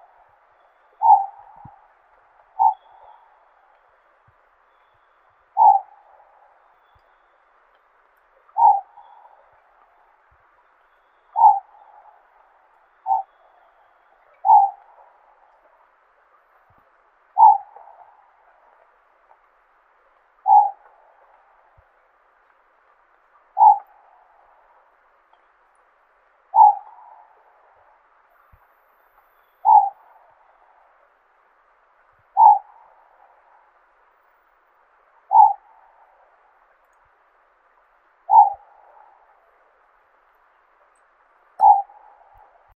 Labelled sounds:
Long-whiskered Owlet (Xenoglaux loweryi)
- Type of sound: song